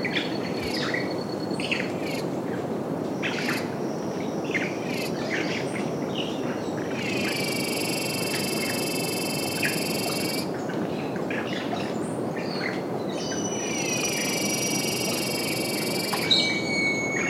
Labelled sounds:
Red-bellied Grackle (Hypopyrrhus pyrohypogaster)